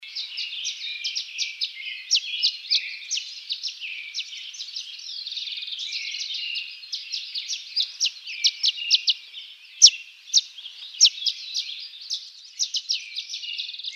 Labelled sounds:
Violet-green Swallow (Tachycineta thalassina)
- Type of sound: flight call
- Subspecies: thalassina
- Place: Heliograph Peak, Pinaleno Mtns, Graham County, Arizona, United States
- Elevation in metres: 2700
- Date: 2015-06-04 04:57
- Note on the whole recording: same birds in flight through gaps in the forest near a probable nest tree, flying just below crown height, coming and going; 2nd in a series of three recordings of these birds